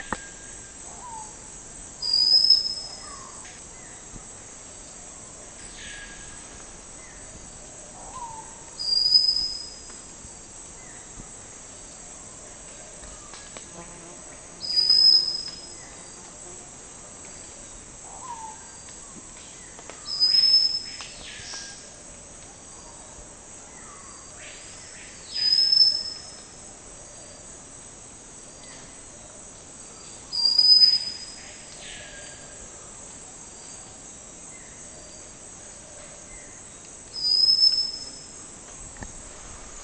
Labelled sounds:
Black-faced Hawk (Leucopternis melanops)
- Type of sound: song
- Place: Atta Rainforest Lodge, Guyana
- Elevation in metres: 110
- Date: 2019-10-03 16:00